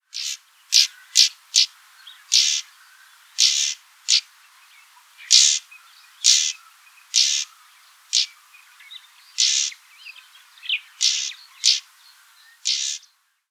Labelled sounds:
African Stonechat (Saxicola torquatus)
- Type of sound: begging call
- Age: juvenile
- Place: JB Marks Local Municipality, Southern DC, North West, South Africa
- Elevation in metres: 1500
- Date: 2019-10-25 09:00
- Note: Young bird calling from wire fence